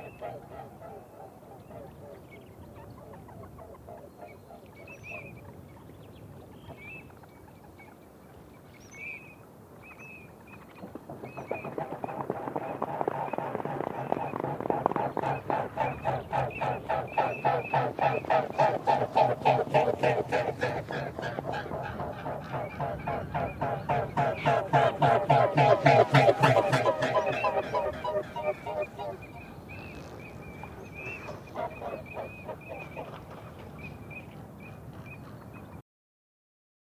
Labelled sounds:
Mute Swan (Cygnus olor)
- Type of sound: flight call